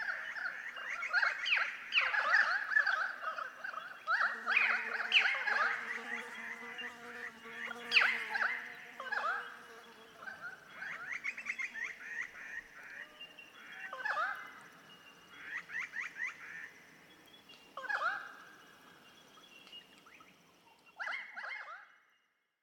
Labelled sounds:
Pied Currawong (Strepera graculina)